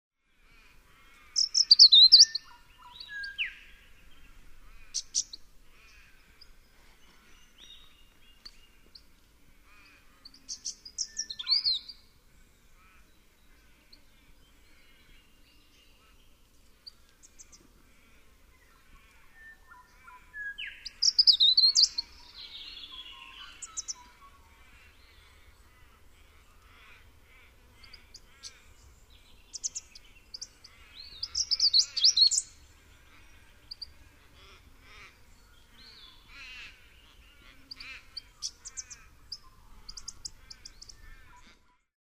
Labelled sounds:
Weebill (Smicrornis brevirostris)
- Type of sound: song and call
- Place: Tooborac State Forest, Victoria, Australia
- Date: 2023-10-15 09:00